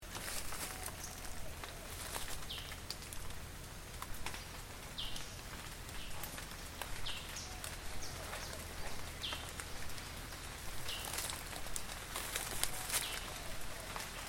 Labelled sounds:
Black-headed Bulbul (Brachypodius melanocephalos)
- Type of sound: song
- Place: Protection forest, second point count on forest interior, Laos university demostration forest, Vientiane Prefecture, Laos
- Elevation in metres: 360
- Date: 2018-11-08 08:00
- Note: Same male as XC497027, just a few seconds later